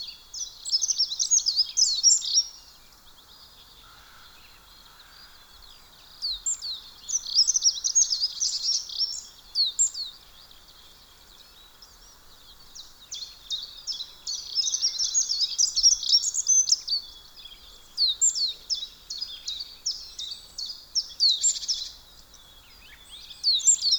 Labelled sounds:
Dunnock (Prunella modularis)